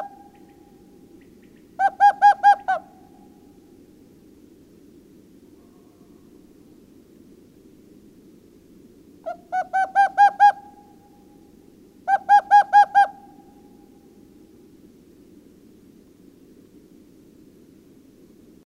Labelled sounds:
Boreal Owl (Aegolius funereus)
- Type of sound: song